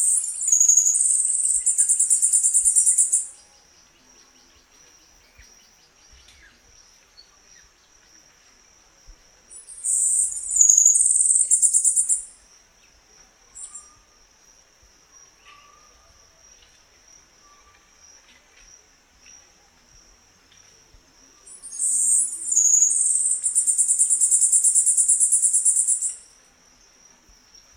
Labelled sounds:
Slate-colored Seedeater (Sporophila schistacea)